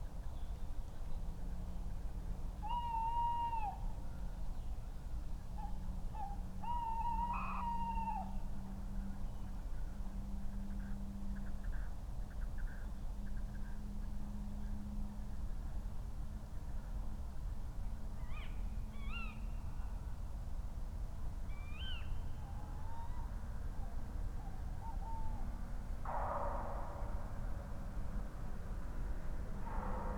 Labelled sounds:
Tawny Owl (Strix aluco)
- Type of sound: call, song
- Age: adult
- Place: Ryedale District, (near Helperthorpe), North Yorkshire, England, United Kingdom
- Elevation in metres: 80
- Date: 2020-02-14 06:30
- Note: Tawny owl call ... SASS to Zoom H5 ... not filtered ... background noise